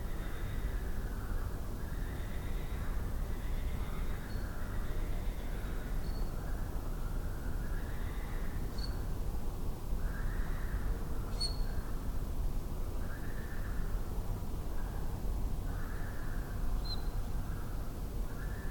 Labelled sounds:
Eurasian Coot (Fulica atra)
- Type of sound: flight call, nocturnal flight call
- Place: Kortrijk, West-Vlaanderen, Vlaanderen, Belgium
- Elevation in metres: 20
- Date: 2020-04-11 02:30
- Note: Unusual flight call of a Coot